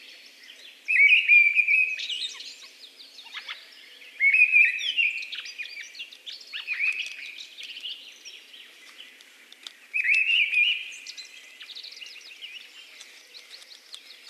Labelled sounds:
Mistle Thrush (Turdus viscivorus)
- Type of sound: song